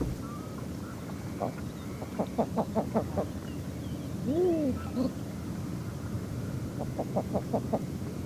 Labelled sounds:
King Eider (Somateria spectabilis)
- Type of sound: call
- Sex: female, male
- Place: Longyearbyen, Spitsbergen, Norway
- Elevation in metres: 50
- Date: 2014-06-03 04:30